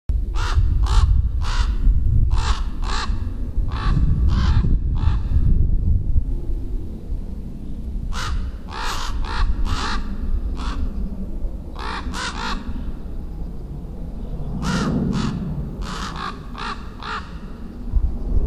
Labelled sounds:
Northern Raven (Corvus corax)
- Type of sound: call
- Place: Oder-Spree (near Spreenhagen), Brandenburg, Germany
- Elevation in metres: 40
- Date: 2013-07-14 08:15